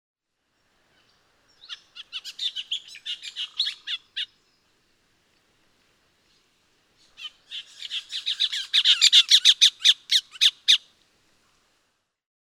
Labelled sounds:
Black Bulbul (Hypsipetes leucocephalus)
- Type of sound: call
- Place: Srinagar--Shankaracharya Forest, Jammu and Kashmir, India
- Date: 2019-07-05 5:25